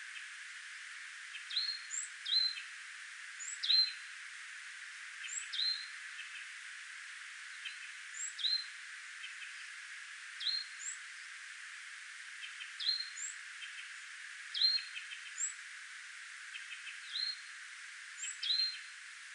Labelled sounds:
Coal Tit (Periparus ater)
- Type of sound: call